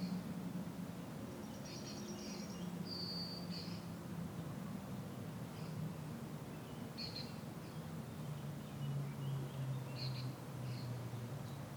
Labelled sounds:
Yellowhammer (Emberiza citrinella)